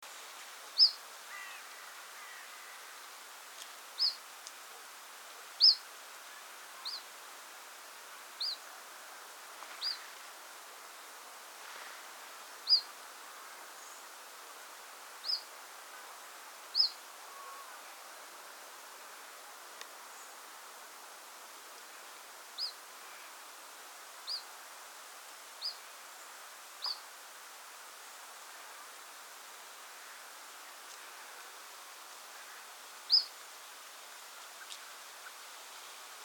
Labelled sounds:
Common Chiffchaff (Phylloscopus collybita)
- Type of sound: call
- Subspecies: tristis
- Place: Vlieland, Netherlands
- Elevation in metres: 0
- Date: 2013-10-19 18:30